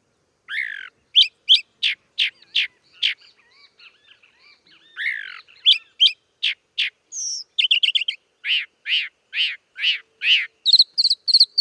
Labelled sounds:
Chalk-browed Mockingbird (Mimus saturninus)
- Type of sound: song